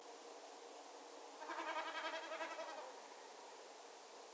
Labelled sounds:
Common Snipe (Gallinago gallinago)
- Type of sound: drumming, flight call
- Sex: male
- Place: Straumsbukta SNI, Norway
- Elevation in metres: 10
- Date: 2017-04-25 02:00
- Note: H6 and Primo EM-172 in SASS arrangement mounted on fence overnight. -4C and clear skies and snow-covered ground